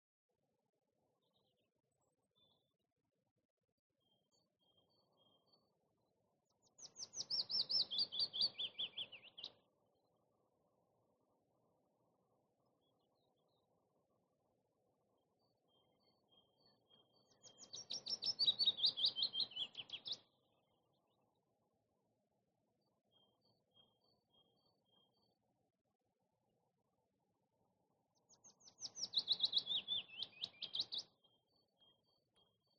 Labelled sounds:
Willow Warbler (Phylloscopus trochilus)
- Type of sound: song
- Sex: male
- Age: adult
- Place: Hudiksvall County, Gävleborgs län, Sweden
- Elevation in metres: 40
- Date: 2022-05-05 04:30